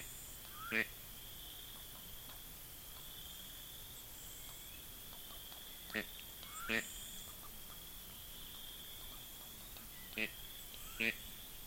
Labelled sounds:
Gadwall (Mareca strepera)
- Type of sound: call